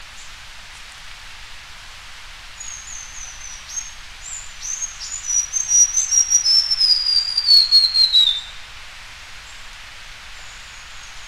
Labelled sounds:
White-rimmed Warbler (Myiothlypis leucoblephara)
- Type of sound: song
- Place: Serra da Canastra, Minas Gerais, Brazil
- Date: 2004-08-02 08:15
- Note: ID certainty 100%. (Archiv. tape 329 side A track 29 seq. A)